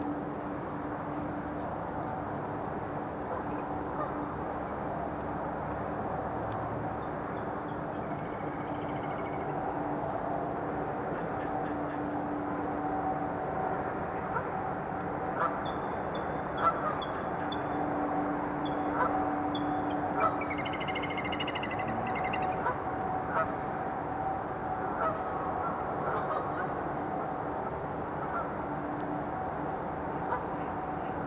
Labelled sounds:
Little Grebe (Tachybaptus ruficollis)
- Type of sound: flight call, nocturnal flight call
- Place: Saclay, Essonne, Île-de-France, France
- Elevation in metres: 150
- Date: 2018-04-06 01:00